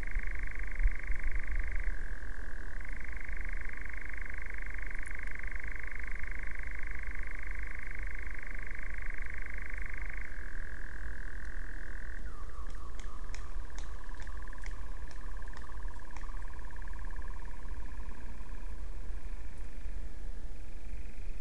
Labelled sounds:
European Nightjar (Caprimulgus europaeus)